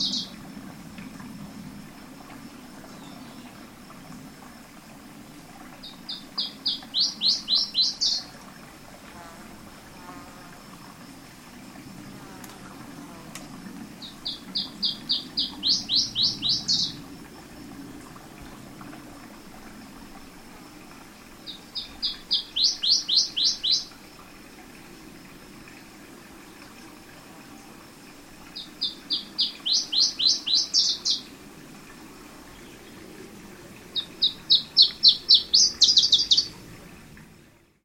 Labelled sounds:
Iberian Chiffchaff (Phylloscopus ibericus)
- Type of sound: song